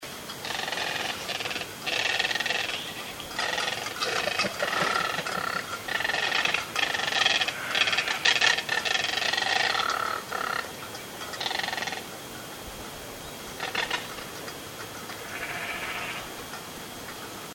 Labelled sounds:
Crested Caracara (Caracara plancus)
- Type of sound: song
- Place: Parque Nacional Cerro Saroche, Lara, Venezuela
- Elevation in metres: 800
- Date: 2015-11-01 12:30
- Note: 1)Sonido de Dos cari caris encrestados perchados en cactus, el ultimo sonido es de uno de ellos en vuelo. 3)La grabación fué amplificada y se eliminaron click del microfono sin tocar el sonido de las aves en la edición